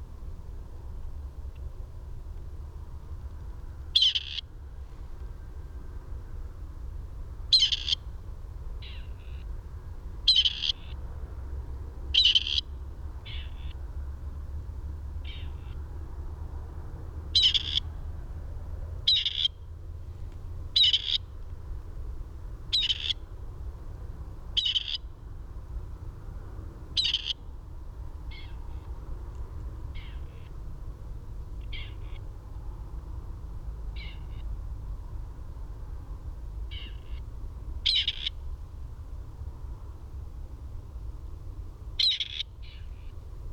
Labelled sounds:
Grey Partridge (Perdix perdix)
- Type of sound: call